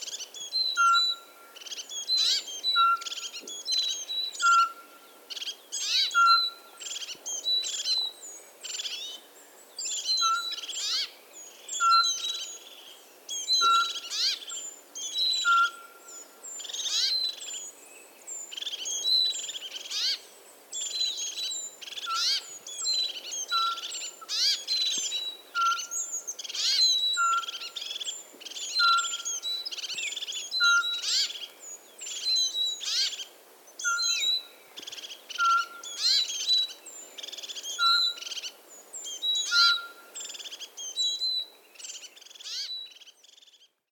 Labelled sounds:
Eurasian Pygmy Owl (Glaucidium passerinum)
- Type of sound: song